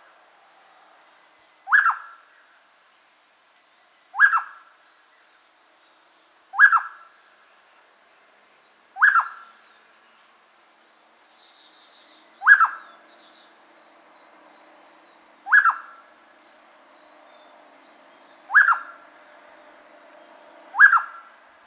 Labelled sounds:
Black-necklaced Scimitar Babbler (Erythrogenys erythrocnemis)
- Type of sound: song